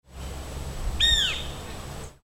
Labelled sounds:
Golden-olive Woodpecker (Colaptes rubiginosus)
- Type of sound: call
- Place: Cabot House, Reserva Biológica Monte Uyuca, Honduras
- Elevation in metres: 1600
- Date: 2014-07-02 09:00